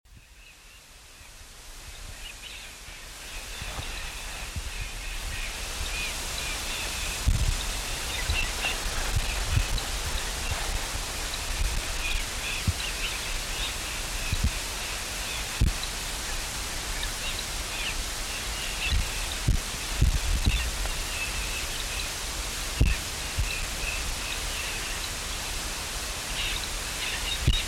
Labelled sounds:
Golden-plumed Parakeet (Leptosittaca branickii)
- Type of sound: call
- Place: Área La Ceja/Toche, Colombia
- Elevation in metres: 2800
- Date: 1998-06-19